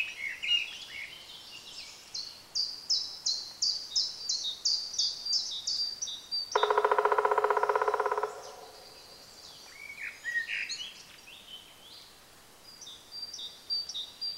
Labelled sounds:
Black Woodpecker (Dryocopus martius)